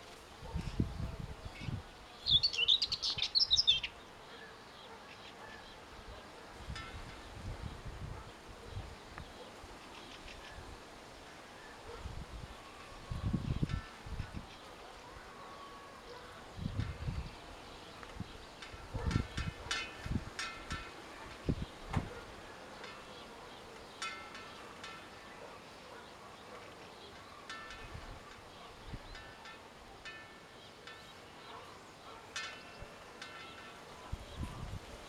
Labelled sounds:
Common Whitethroat (Curruca communis)
- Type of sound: song